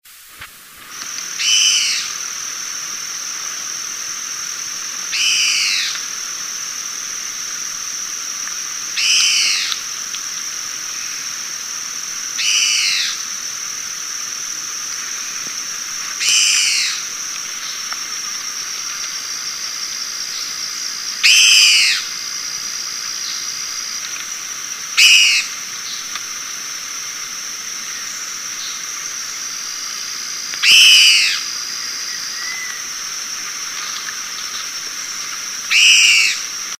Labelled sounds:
Tufted Antshrike (Mackenziaena severa)
- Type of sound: call
- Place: Reserva Provincial Caá Yarí, San Pedro, Misiones, Argentina
- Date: 2007-04-09